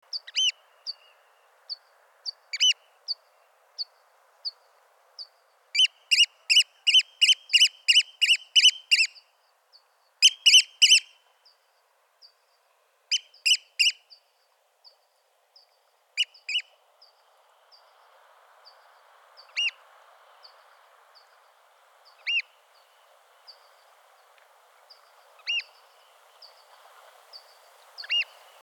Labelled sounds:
Eurasian Oystercatcher (Haematopus ostralegus)
- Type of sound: flight call
- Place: Penvénan, Cotes-d'Armor, Brittany, France
- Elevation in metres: 0
- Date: 2012-07-25 16:30